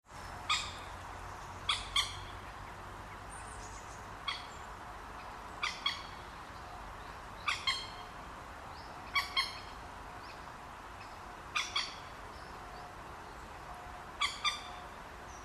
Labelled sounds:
Eurasian Coot (Fulica atra)
- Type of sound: call
- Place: Genneper Parken, Eindhoven, Noord-Brabant, Netherlands
- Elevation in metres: 20
- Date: 2018-09-12 17:38